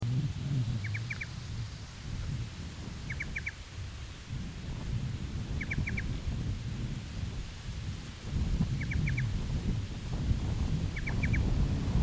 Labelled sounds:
Striated Pardalote (Pardalotus striatus)
- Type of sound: call
- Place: Lee Point, City of Darwin, Northern Territory, Australia
- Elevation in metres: 20
- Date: 2022-06-11 15:20
- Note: A bird calling from a tree on its own in a grassland